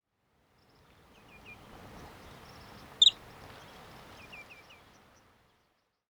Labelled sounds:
Lesser Sand Plover (Charadrius mongolus)
- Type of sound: call, flight call
- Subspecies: mongolus
- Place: Jiuduansha Wetland National Nature Reserve, Shanghai, China
- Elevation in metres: 0
- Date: 2023-09-08 15:17